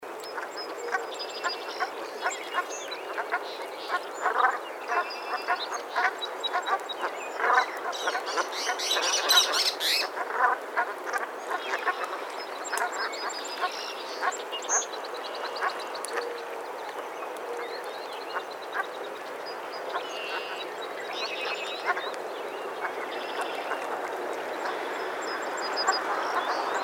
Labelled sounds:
Brant Goose (Branta bernicla)
- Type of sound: call
- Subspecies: hrota
- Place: Highlands, Monmouth County, New Jersey, United States
- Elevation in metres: 0
- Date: 2015-05-12 09:30
- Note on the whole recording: Calls from a group of about 40 individuals as they foraged in shallow salt pool on bay side of base of peninsula